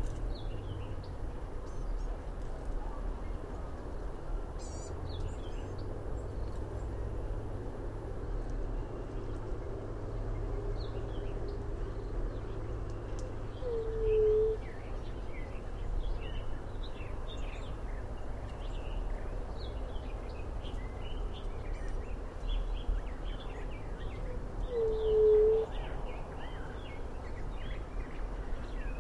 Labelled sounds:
White-tipped Dove (Leptotila verreauxi)
- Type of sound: song